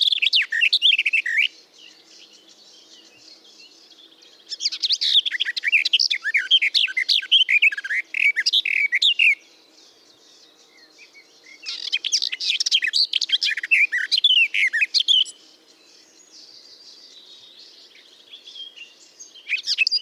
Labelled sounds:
Garden Warbler (Sylvia borin)
- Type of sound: song